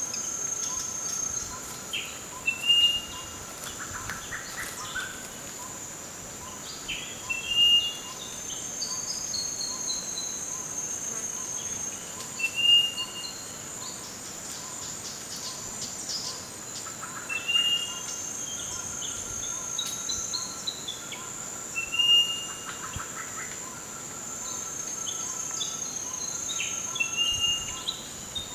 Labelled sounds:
Blackcap Illadopsis (Illadopsis cleaveri)
- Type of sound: call